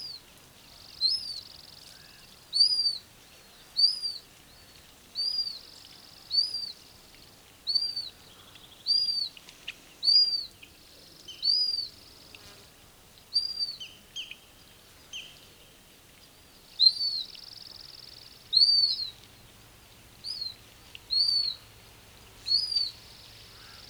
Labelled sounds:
Short-billed Gull (Larus brachyrhynchus)
- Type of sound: begging call